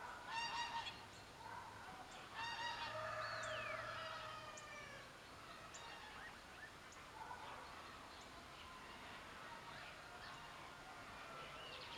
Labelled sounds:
Common Starling (Sturnus vulgaris)
- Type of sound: song